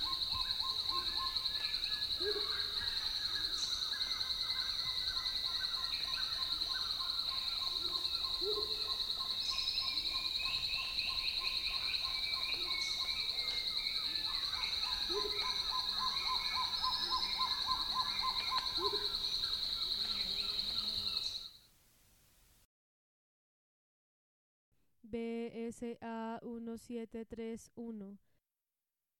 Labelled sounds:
Amazonian Motmot (Momotus momota)